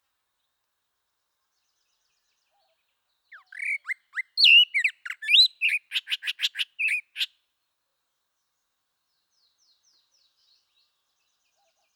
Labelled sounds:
Blue Mockingbird (Melanotis caerulescens)
- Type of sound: song
- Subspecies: caerulescens
- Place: San Pablo Etla, San Pablo Etla, Oaxaca, Mexico
- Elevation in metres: 1700
- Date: 2023-05-16 07:06